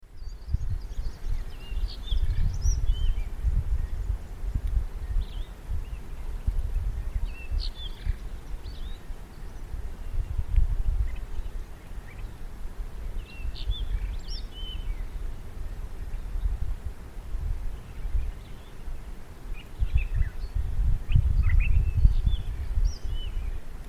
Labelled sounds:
Sentinel Rock Thrush (Monticola explorator)
- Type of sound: song
- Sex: male
- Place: Mbabane, Swaziland
- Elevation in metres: 1250
- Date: 2010-06-12 09:00